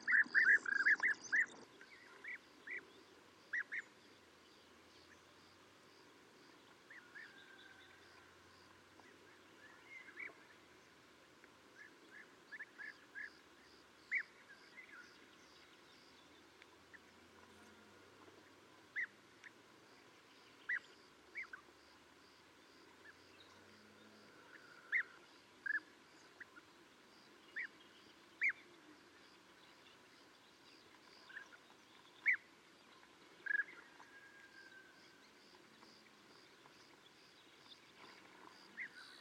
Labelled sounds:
European Bee-eater (Merops apiaster)
- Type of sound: call, flight call
- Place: Vauvert, Gard, Occitanie, France
- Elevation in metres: 0
- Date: 2021-05-18 18:00